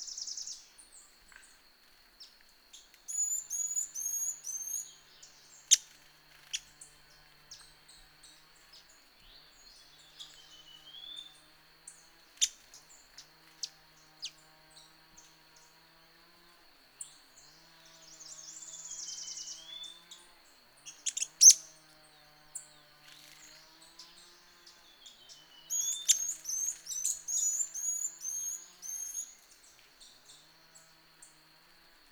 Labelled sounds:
Inca Flycatcher (Leptopogon taczanowskii)
- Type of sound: call
- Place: Bosque Shollet, Villa Rica-Oxapampa Road, Pasco, Peru
- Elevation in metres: 2000
- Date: 2011-09-28 08:50
- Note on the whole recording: natural vocalization; various vocalizations from a single bird loosely associated with a mixed species flock. The bird was located about mid-height in tall roadside second growth